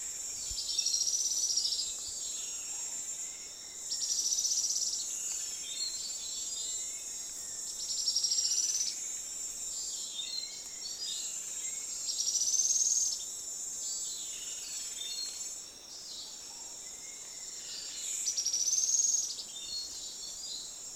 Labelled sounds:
Plain Xenops (Xenops minutus)
- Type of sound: song
- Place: Costa Rica TCU Research Station, Costa Rica
- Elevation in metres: 750
- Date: 2011-05-22 05:30